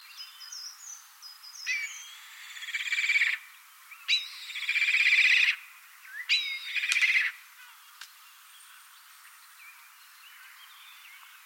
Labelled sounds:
Black Kite (Milvus migrans)
- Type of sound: call
- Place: Bellechasse, FR, Switzerland
- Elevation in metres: 440
- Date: 2017-03-31 13:30